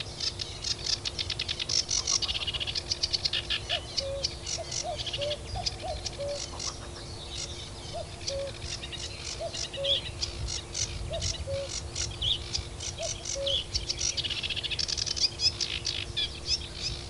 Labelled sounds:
Sedge Warbler (Acrocephalus schoenobaenus)
- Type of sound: song